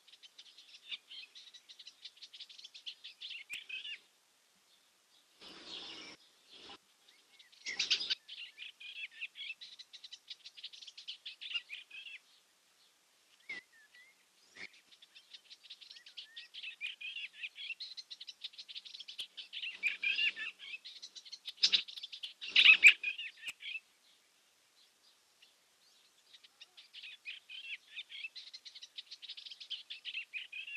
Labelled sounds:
Eastern Olivaceous Warbler (Iduna pallida)
- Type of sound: song